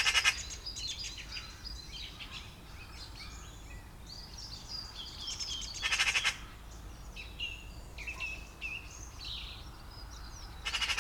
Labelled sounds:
Eurasian Magpie (Pica pica)
- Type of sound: call